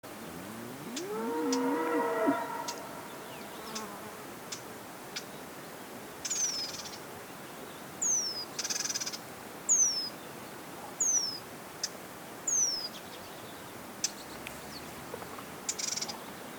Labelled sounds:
Lesser Whitethroat (Sylvia curruca)
- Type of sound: song
- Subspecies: halimodendri
- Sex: male
- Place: Zhanakorgan District, Kyzylorda Province, Kazakhstan
- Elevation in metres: 360
- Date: 2014-05-03 10:00